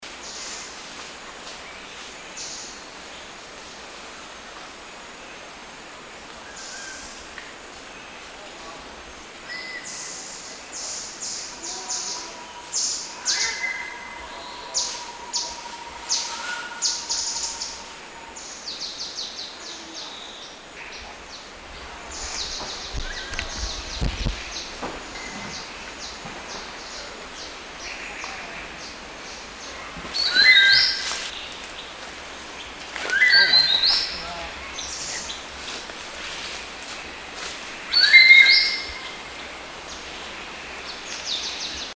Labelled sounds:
Grey-headed Canary-flycatcher (Culicicapa ceylonensis)
- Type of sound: call, song
- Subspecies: antioxantha
- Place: Kaeng Krachan National Park, Ban Krang, KM 15-18, Phetchaburi, Thailand
- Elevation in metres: 350
- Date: 2012-01-25